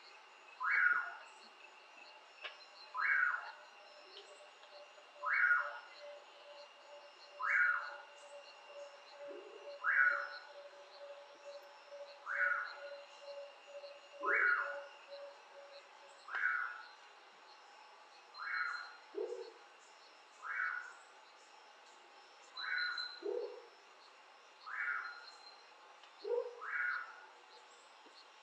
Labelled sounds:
Tawny-bellied Screech Owl (Megascops watsonii)
- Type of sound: song